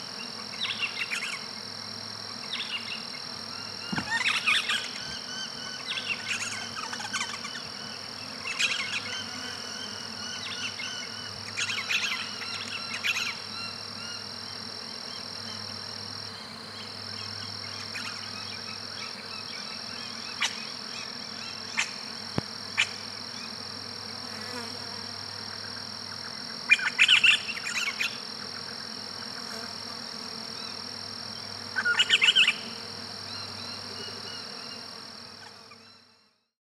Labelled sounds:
Eastern Rosella (Platycercus eximius)
- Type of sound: call